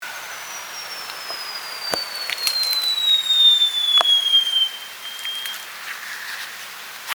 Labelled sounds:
Sharpbill (Oxyruncus cristatus)
- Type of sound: song
- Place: Teresópolis, Rio de Janeiro, Brazil
- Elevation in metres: 1200
- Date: 2017-10-19 11:30
- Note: About 80ft above in canopy of mature Atlantic rain forest. Part of an apparent lek with multiple individuals singing nearby